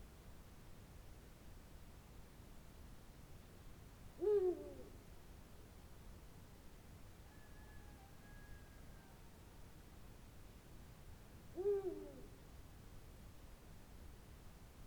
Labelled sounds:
Eurasian Eagle-Owl (Bubo bubo)
- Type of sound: song